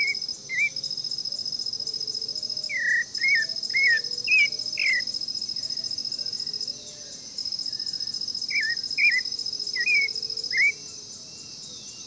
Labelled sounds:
Pale-breasted Thrush (Turdus leucomelas)
- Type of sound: dawn song